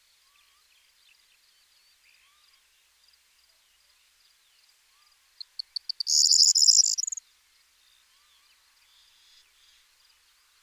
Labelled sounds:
Corn Bunting (Emberiza calandra)
- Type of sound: song